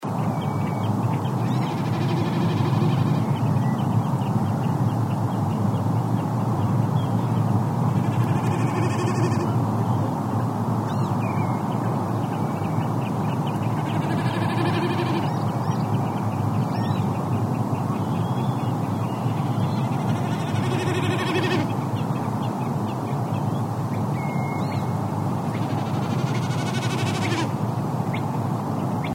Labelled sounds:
Common Snipe (Gallinago gallinago)
- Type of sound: song
- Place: Fysingen, Uppland, Sweden
- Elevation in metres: 50
- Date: 2011-04-21 21:30